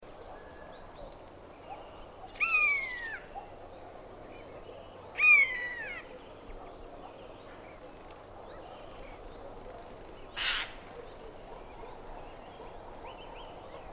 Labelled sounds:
Eurasian Jay (Garrulus glandarius)
- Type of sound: call, mimicry
- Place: Turzyn, Mazowieckie Voivodeship, Poland
- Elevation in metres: 80
- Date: 2014-03-29 17:00
- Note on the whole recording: habitat: scattered greenery in open landscape in river valley